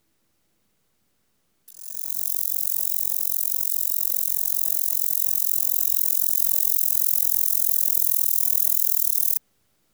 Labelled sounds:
Roesel’s Bush-cricket (Roeseliana roeselii)
- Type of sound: calling song
- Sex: male
- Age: adult
- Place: Susteren, near IJzerenbos, Netherlands
- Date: 1992-09-22
- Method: studio recording
- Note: op 0.17